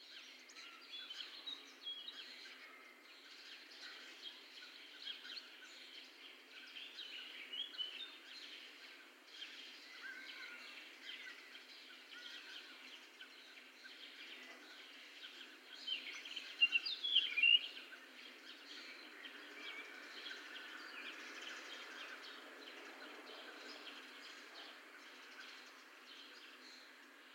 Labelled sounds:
Common Blackbird (Turdus merula)